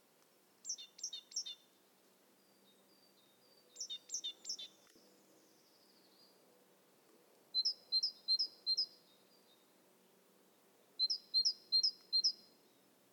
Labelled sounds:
Great Tit (Parus major)
- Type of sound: song
- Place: Fullerö naturreservat, Västerås, Sweden
- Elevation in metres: 20
- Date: 2015-03-15 15:55
- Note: Two types of song from a bird in a tree top in the forest